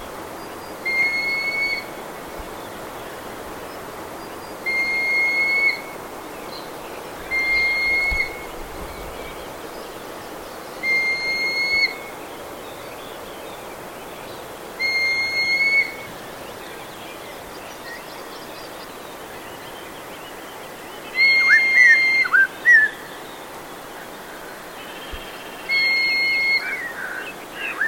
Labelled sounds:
Chinese Monal (Lophophorus lhuysii)
- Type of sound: song